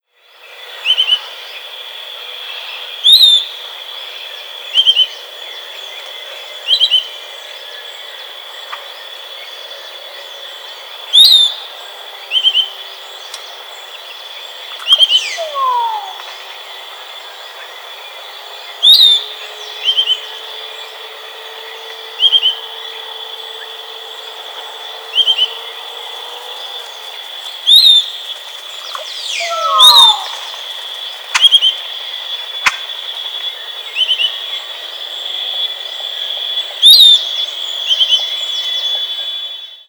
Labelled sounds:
Piratic Flycatcher (Legatus leucophaius)
- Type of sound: song
- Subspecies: leucophaius
- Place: Calilegua NP, Jujuy, Argentina
- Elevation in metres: 1600
- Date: 2017-11-17 10:00
- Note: The bird was singing in the Crested Oropendola´s nesting tree